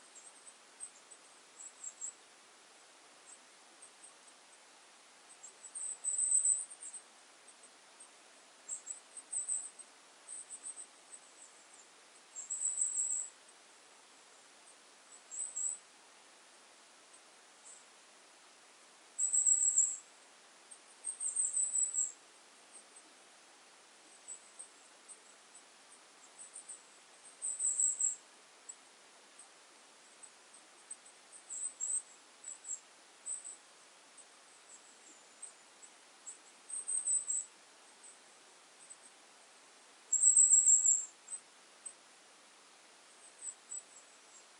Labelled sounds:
Goldcrest (Regulus regulus)
- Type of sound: call